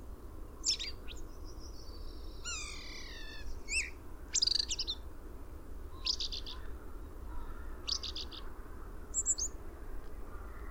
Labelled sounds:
Common Blackbird (Turdus merula)